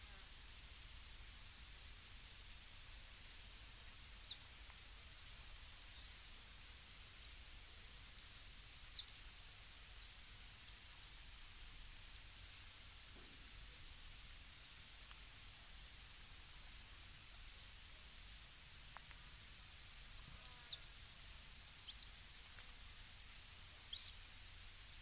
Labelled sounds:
Zitting Cisticola (Cisticola juncidis)